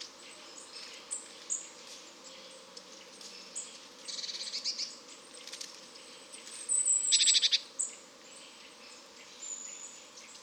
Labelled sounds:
Great Tit (Parus major)
- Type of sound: call